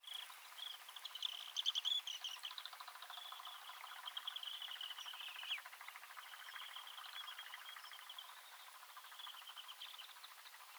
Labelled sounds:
Lesser Sand Plover (Charadrius mongolus)
- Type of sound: call
- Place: Krong Kampot, Tuek Chhou, Kampot Province, Cambodia
- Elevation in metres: 0
- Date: 2023-02-04 18:30